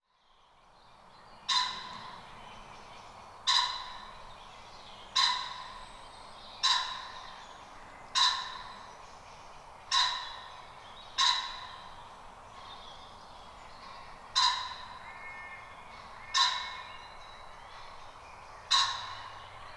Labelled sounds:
Common Pheasant (Phasianus colchicus)
- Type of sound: call
- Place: Northaw, Herts, United Kingdom
- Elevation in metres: 120
- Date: 2024-03-17 18:21